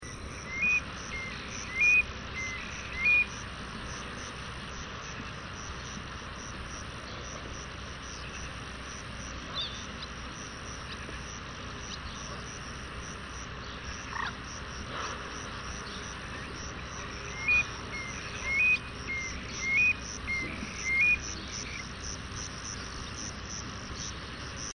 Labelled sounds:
Eurasian Stone-curlew (Burhinus oedicnemus)
- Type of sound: call
- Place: Pantà de Camelis, Segrià, Catalunya, Spain
- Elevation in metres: 220
- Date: 2021-08-18 19:00